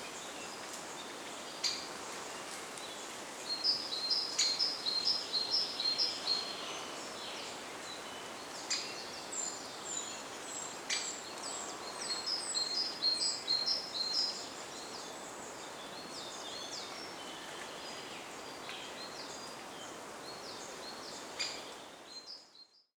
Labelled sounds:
Great Spotted Woodpecker (Dendrocopos major)
- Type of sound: call